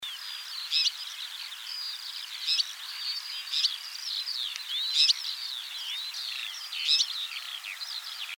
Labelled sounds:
Corn Bunting (Emberiza calandra)
- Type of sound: call
- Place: Pyrzyce, West Pomeranian Voivodeship, Poland
- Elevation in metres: 20
- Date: 2022-04-28 09:00